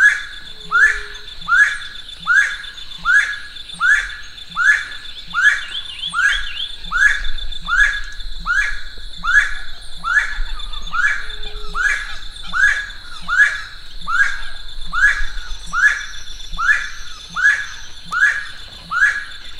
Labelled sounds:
Slaty-breasted Wood Rail (Aramides saracura)
- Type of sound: call